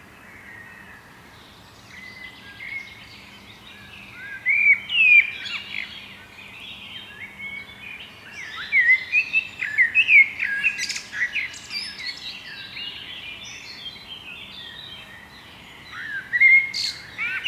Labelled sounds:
Common Blackbird (Turdus merula)
- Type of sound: song